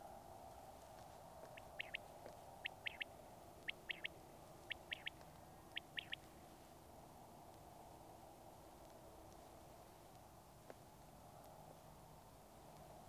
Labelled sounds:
Common Quail (Coturnix coturnix)
- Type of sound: song
- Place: Alstern, Ulvsby, Sweden
- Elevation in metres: 70
- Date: 2021-05-31 00:30